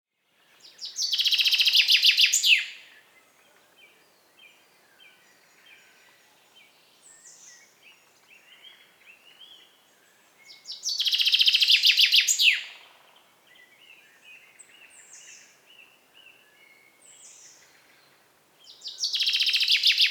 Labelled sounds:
Common Chaffinch (Fringilla coelebs)
- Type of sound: song
- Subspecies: transcaspia
- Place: Naharkhoran trail, Gorgan, Golestan Province, Iran
- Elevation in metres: 650
- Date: 2022-04-27 13:00